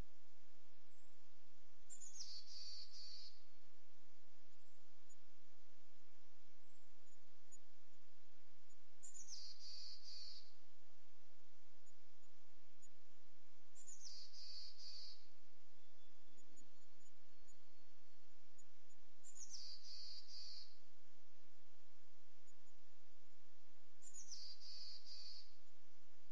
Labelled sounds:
Boreal Chickadee (Poecile hudsonicus)